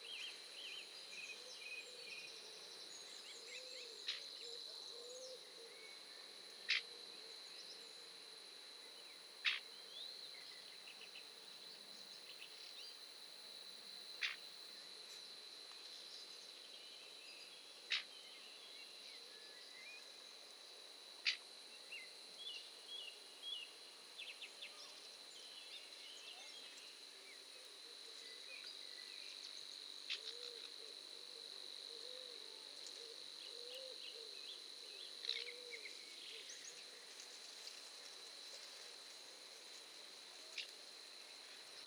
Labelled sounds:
Eurasian Reed Warbler (Acrocephalus scirpaceus)